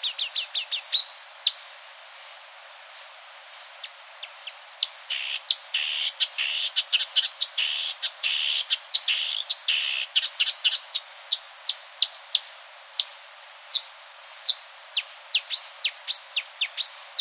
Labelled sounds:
Marsh Warbler (Acrocephalus palustris)